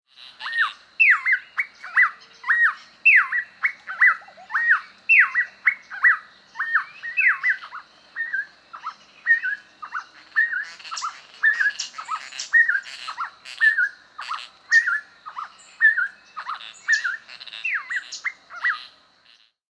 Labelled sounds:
Rufous-backed Wren (Campylorhynchus capistratus)
- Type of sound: song
- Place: Carara NP area, Puntarenas, Costa Rica
- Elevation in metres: 10
- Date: 2010-03-22 17:25
- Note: (Background: Tityra)